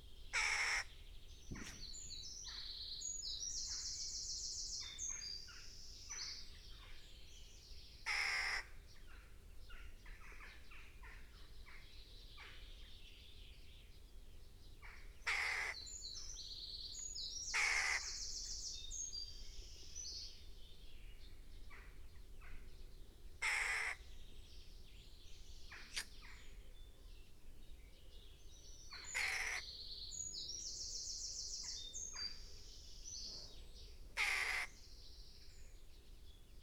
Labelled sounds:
Western Jackdaw (Coloeus monedula)
- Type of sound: call